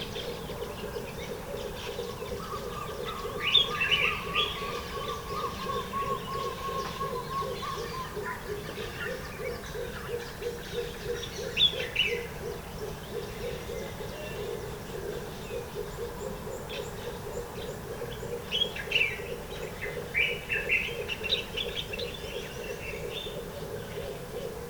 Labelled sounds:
Common Bulbul (Pycnonotus barbatus)